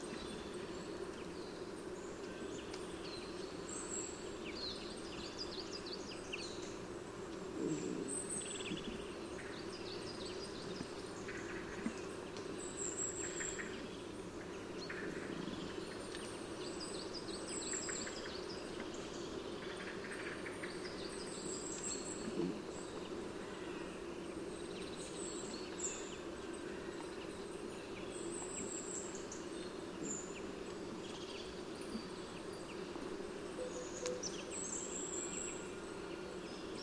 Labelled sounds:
Common Firecrest (Regulus ignicapilla)
- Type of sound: call